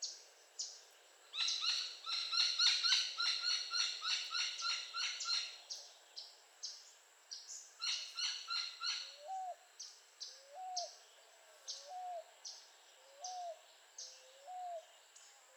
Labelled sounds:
Common Ground Dove (Columbina passerina)
- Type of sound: song